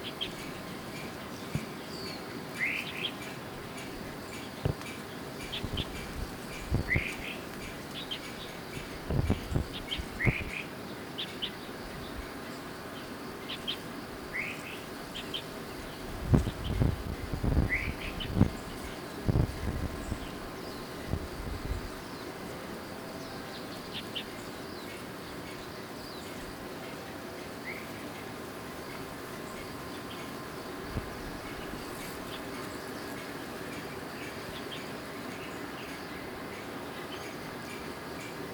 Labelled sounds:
Taiwan Scimitar Babbler (Pomatorhinus musicus)
- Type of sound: song